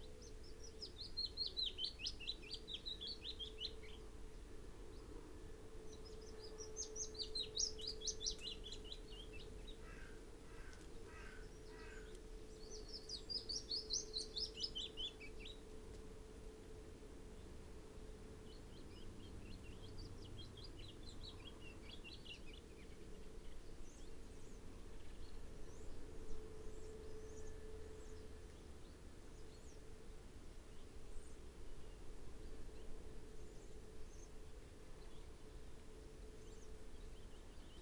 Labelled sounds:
Willow Warbler (Phylloscopus trochilus)